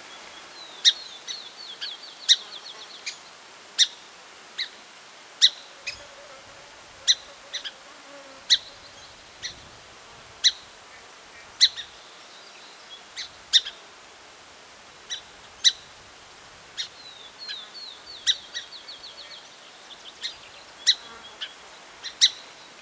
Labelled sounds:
Song Sparrow (Melospiza melodia)
- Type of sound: call